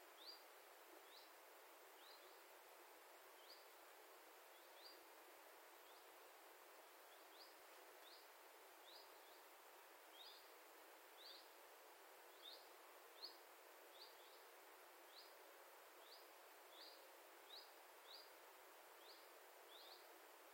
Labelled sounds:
Common Chiffchaff (Phylloscopus collybita)
- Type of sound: call